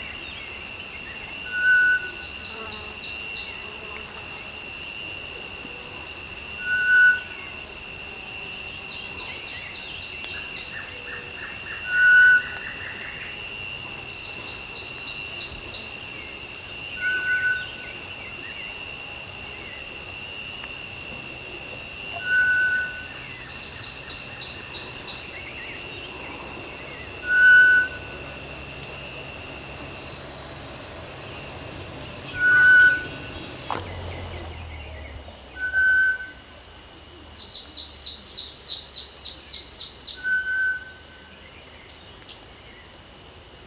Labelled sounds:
Cinereous Tinamou (Crypturellus cinereus)
- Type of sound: Song